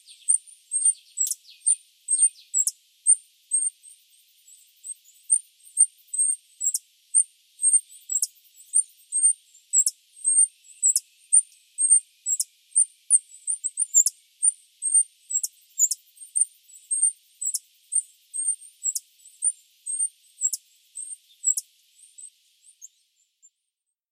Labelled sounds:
Grey-chinned Hermit (Phaethornis griseogularis)
- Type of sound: song